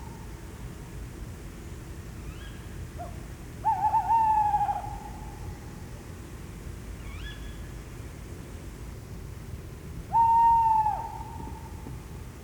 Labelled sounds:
Tawny Owl (Strix aluco)